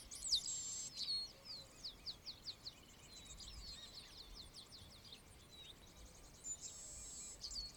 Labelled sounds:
White-browed Blackbird (Leistes superciliaris)
- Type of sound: flight call, despliegue reproductivo
- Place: Cañada de las Ovejas, Colón, Entre Ríos, Argentina
- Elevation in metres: 30
- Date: 2022-08-08 07:00